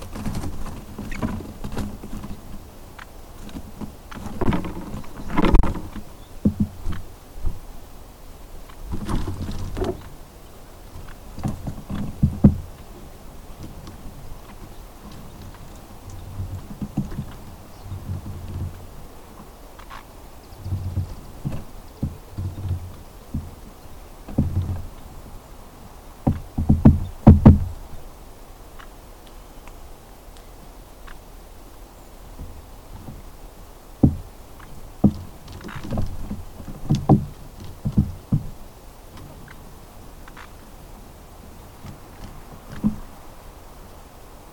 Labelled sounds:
Great Spotted Woodpecker (Dendrocopos major)
- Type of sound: call